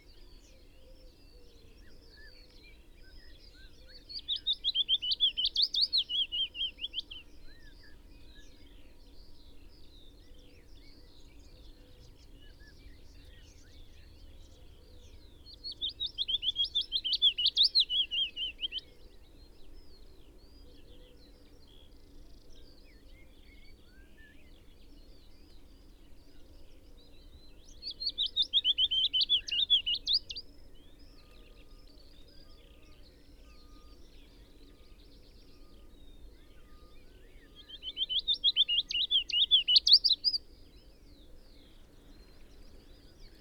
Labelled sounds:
Willow Warbler (Phylloscopus trochilus)
- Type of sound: song